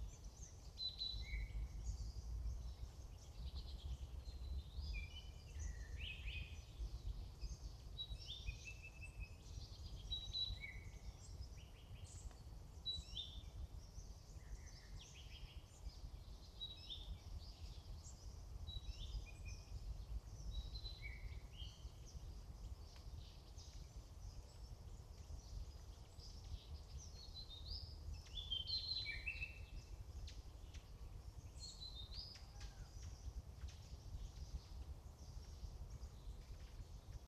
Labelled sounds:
Lesser Racket-tailed Drongo (Dicrurus remifer)